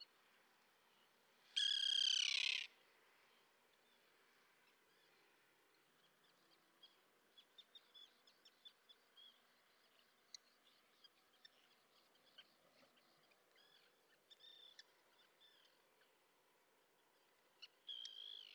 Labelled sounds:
Common Tern (Sterna hirundo)
- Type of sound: call